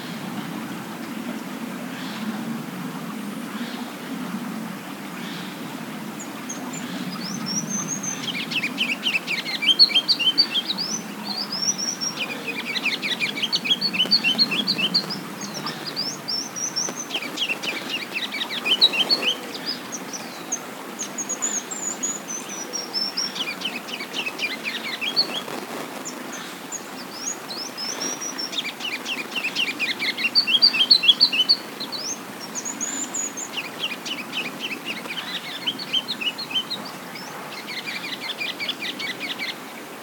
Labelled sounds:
Ruby-crowned Kinglet (Corthylio calendula)
- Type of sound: song